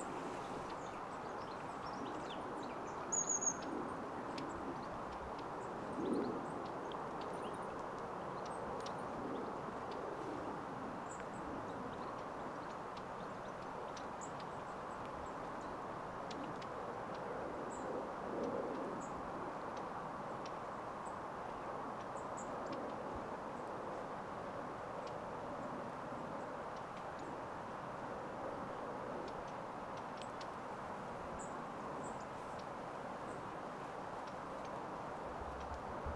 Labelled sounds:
Long-tailed Tit (Aegithalos caudatus)